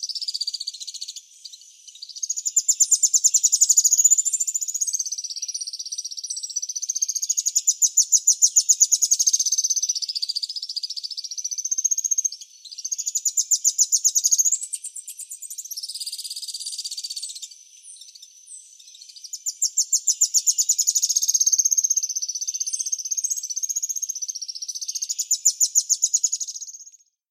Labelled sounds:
Red-faced Spinetail (Cranioleuca erythrops)
- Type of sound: song